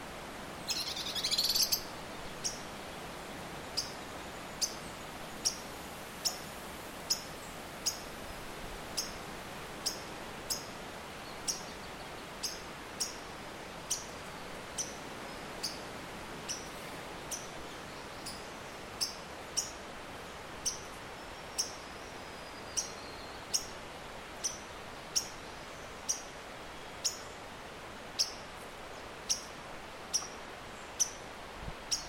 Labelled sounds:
Rufous-breasted Leaftosser (Sclerurus scansor)
- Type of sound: call, song
- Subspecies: scansor
- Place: Serra dos Órgãos National Park - RJ, Brazil
- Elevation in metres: 1560
- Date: 2017-01-18 08:00